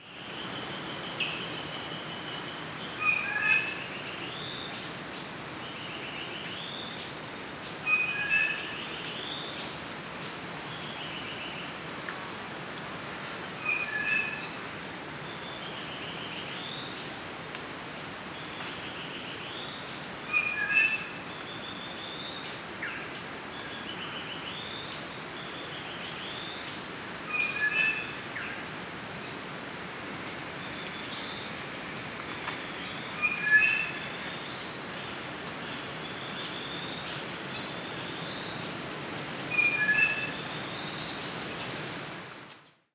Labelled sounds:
Barred Cuckooshrike (Coracina lineata)
- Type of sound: song
- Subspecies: lineata
- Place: Wallaman Falls Rd, Girringun National Park, Queensland, Australia
- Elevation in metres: 600
- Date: 2018-09-07 16:30